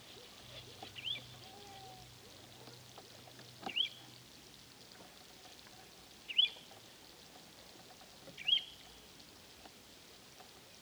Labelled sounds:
Pacific Golden Plover (Pluvialis fulva)
- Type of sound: nocturnal flight call
- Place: Ögiy, Ulziit, Arkhangai, Mongolia
- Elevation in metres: 1300
- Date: 2022-09-09 06:00